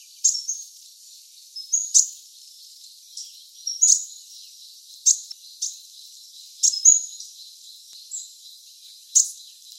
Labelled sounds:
Black-throated Sunbird (Aethopyga saturata)
- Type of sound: call
- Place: Doi Chiang Dao, near temple, Thailand
- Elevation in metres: 550
- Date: 2015-02-20 08:00